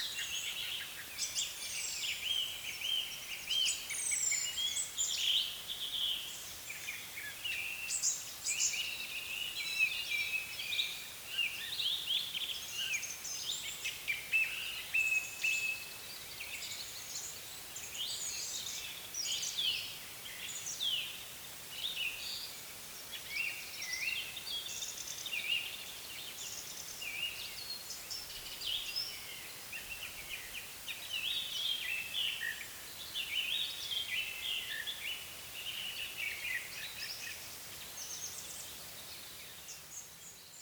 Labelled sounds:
Song Thrush (Turdus philomelos)
- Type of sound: song